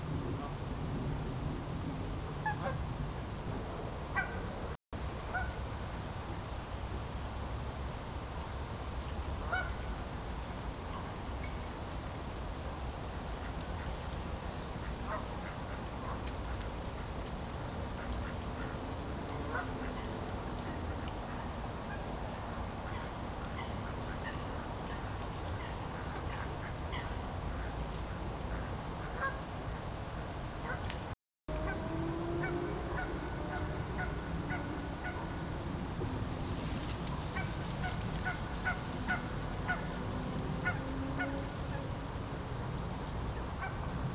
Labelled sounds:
Canada Goose (Branta canadensis)